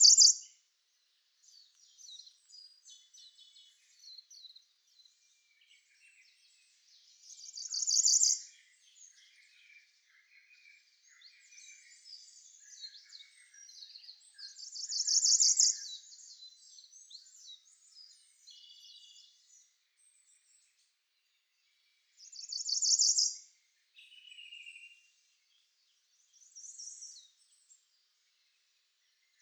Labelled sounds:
Ijima's Leaf Warbler (Phylloscopus ijimae)
- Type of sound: song